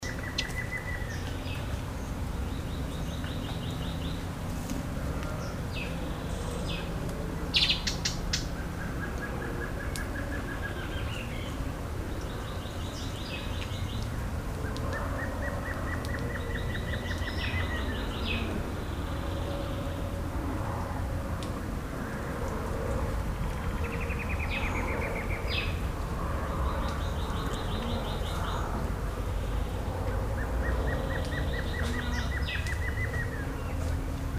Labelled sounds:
Black-crested Antshrike (Sakesphorus canadensis)
- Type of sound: call
- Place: Albania (Guajira), Colombia
- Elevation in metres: 400
- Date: 2005-06-15 08:00